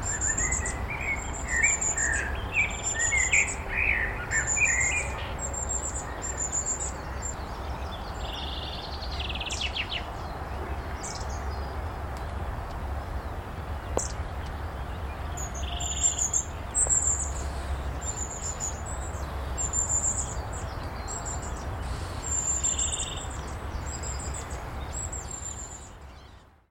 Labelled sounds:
Long-tailed Tit (Aegithalos caudatus)